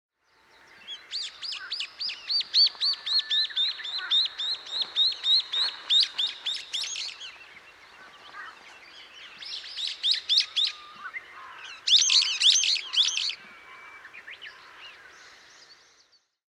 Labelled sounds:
Brown-eared Bulbul (Hypsipetes amaurotis)
- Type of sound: call
- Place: Mi-ike, Miyazaki Prefecture, Japan
- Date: 2015-05-24 7:30